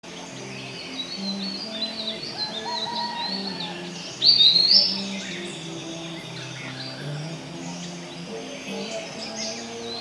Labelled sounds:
Verditer Flycatcher (Eumyias thalassinus)
- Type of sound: song
- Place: Tatkon, Yamethin, Naypyidaw Union Territory, Myanmar
- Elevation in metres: 600
- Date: 2015-10-19 07:00